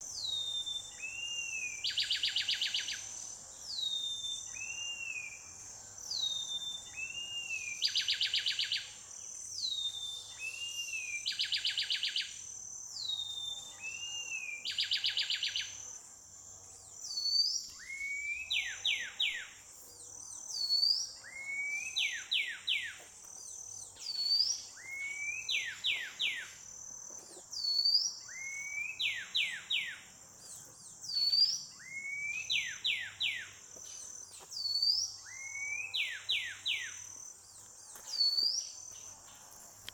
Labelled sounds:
Coraya Wren (Pheugopedius coraya)
- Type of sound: song
- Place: Close to Ramal do Pau Rosa, Manaus, Amazonas, Brazil
- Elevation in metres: 100
- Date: 2020-12-23 08:00